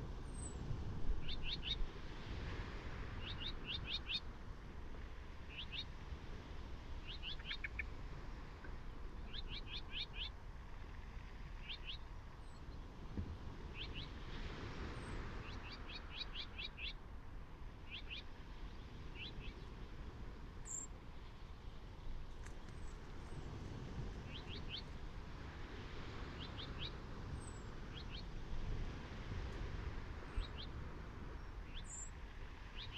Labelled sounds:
Common Whitethroat (Curruca communis)